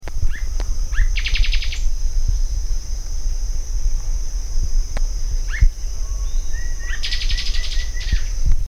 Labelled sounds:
Bluish-slate Antshrike (Thamnomanes schistogynus)
- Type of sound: call
- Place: Amazonia Lodge, Alto Madre de Dios, Peru
- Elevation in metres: 500
- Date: 2003-09-02 9:00